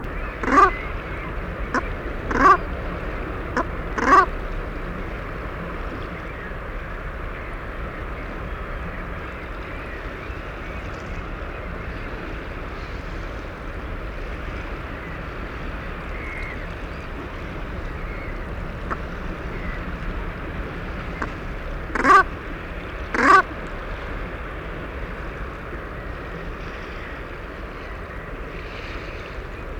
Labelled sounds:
Brant Goose (Branta bernicla)
- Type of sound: call
- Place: Suffolk Coastal District, Suffolk, England, United Kingdom
- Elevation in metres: 0
- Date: 2000-04-22
- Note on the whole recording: Brent goose call ... RSPB Havergate Island ... not filtered ... parabolic ... downloaded in mono ... background noise ... recorded mid morning